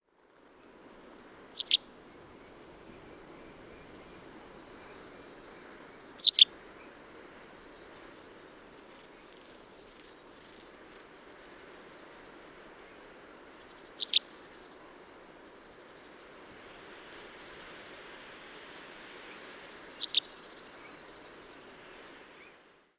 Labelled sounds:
White Wagtail (Motacilla alba)
- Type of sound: call
- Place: Langenes, Øksnes, Nordland, Norway
- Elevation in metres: 0
- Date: 2021-06-11 14:40